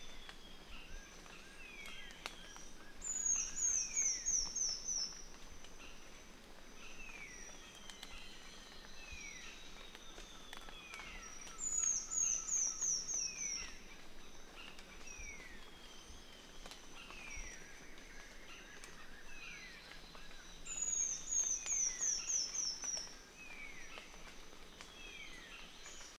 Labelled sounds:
White-eyed Stipplethroat (Epinecrophylla leucophthalma)
- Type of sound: song